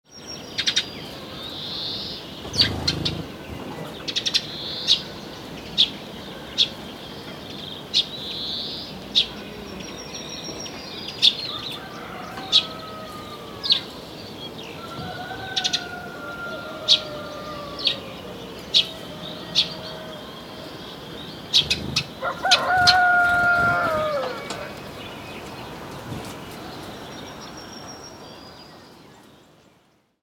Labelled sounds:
House Sparrow (Passer domesticus)
- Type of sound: call
- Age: adult
- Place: Gmina Cyców, łęczyński, Lubelskie, Poland
- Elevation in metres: 170
- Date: 2021-05-15 04:00